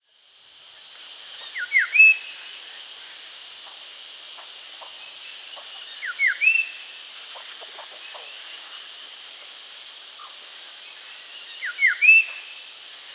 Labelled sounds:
Common Iora (Aegithina tiphia)
- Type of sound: song
- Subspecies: aequanimis
- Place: Irawan Eco Park, Puerto Princesa, Palawan, MIMAROPA, Philippines
- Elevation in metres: 70
- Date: 2024-03-19 09:41